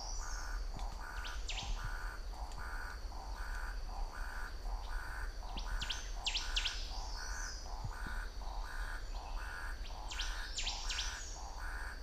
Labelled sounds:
White-striped Forest Rail (Rallicula leucospila)
- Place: Arfak Mountains, Vogelkop, Papua, Indonesia